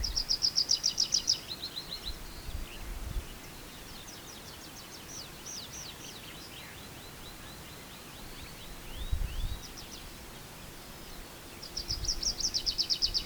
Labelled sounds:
Tree Pipit (Anthus trivialis)
- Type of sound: song